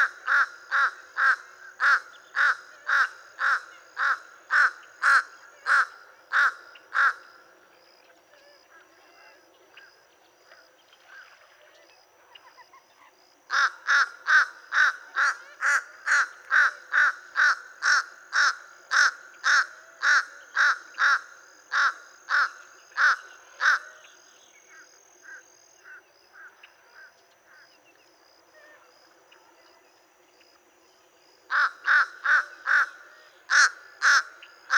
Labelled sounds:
Fish Crow (Corvus ossifragus)
- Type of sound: call